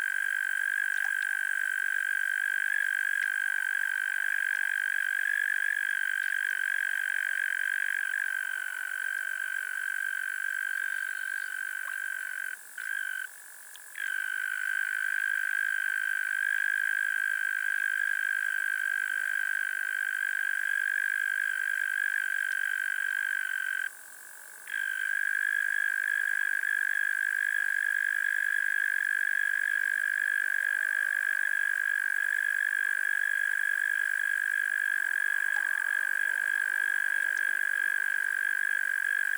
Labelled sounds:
European mole cricket (Gryllotalpa gryllotalpa)
- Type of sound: song